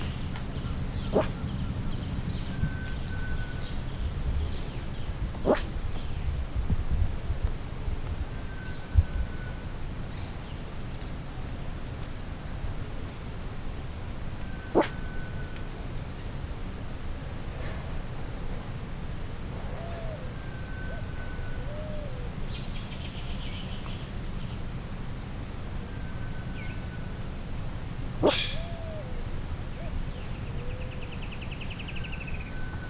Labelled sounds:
Black Vulture (Coragyps atratus)
- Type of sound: call
- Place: Oriximiná, Pará, Brazil
- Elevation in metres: 20
- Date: 2016-07-15 07:00